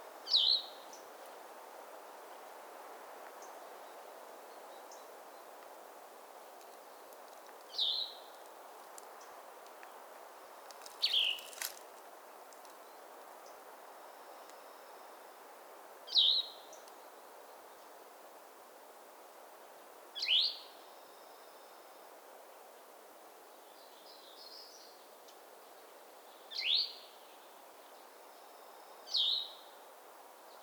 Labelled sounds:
Cassin's Vireo (Vireo cassinii)
- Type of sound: song